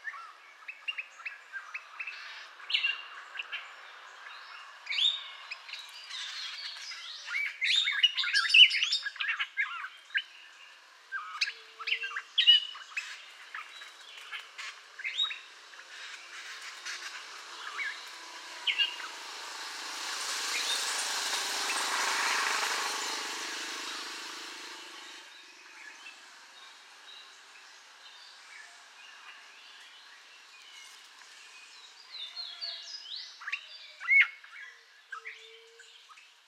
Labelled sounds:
Blue Mockingbird (Melanotis caerulescens)
- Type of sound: song